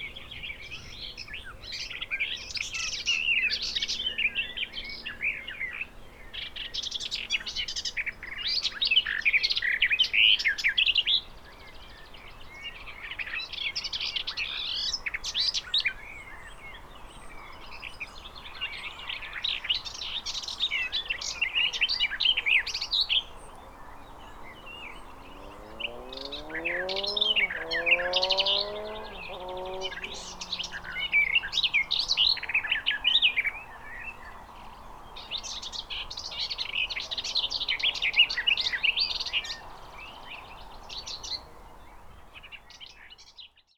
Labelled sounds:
Garden Warbler (Sylvia borin)
- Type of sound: song